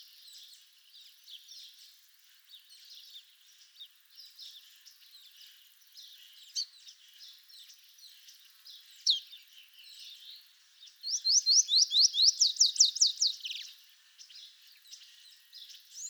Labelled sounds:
Cinnamon-rumped Seedeater (Sporophila torqueola)